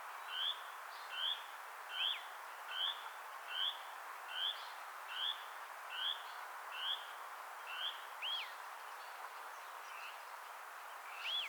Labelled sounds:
Dusky Tapaculo (Scytalopus fuscus)
- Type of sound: song